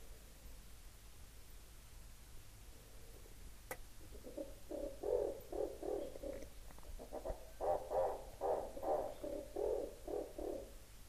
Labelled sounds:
Chaco Owl (Strix chacoensis)
- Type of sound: song